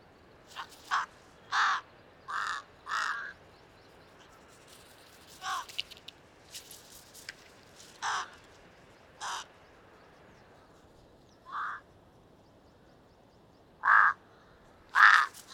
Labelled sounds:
Large-billed Crow (Corvus macrorhynchos)